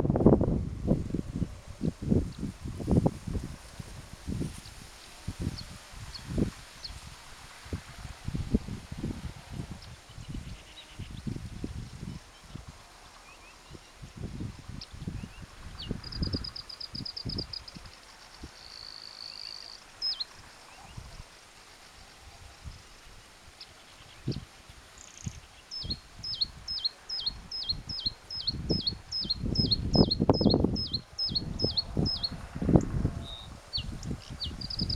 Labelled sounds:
Bluethroat (Luscinia svecica)